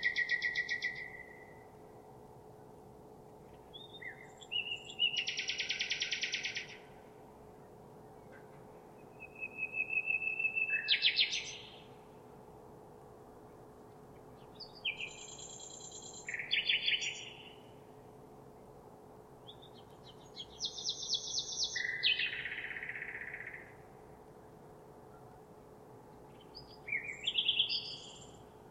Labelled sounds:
Common Nightingale (Luscinia megarhynchos)
- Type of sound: song